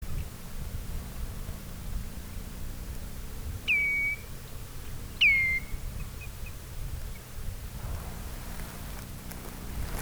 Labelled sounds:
Common Redshank (Tringa totanus)
- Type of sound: call
- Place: Zhalagash District, Kyzylorda Province, Kazakhstan
- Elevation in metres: 100
- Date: 2014-04-30 19:00